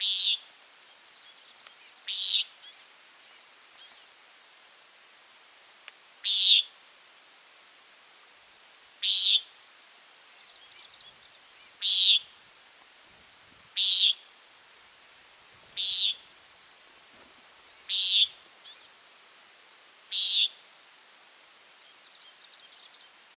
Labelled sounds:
Common Nighthawk (Chordeiles minor)